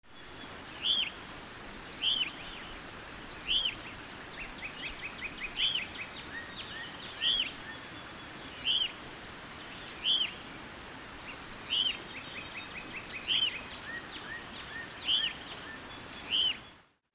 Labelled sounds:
Hutton's Vireo (Vireo huttoni)
- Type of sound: song
- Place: Lost Maples SNA, Bandera County, Texas, United States